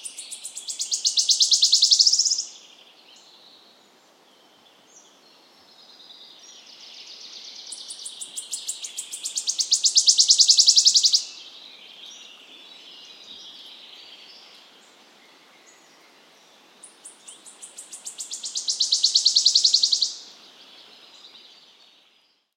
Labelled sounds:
Wood Warbler (Phylloscopus sibilatrix)
- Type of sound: song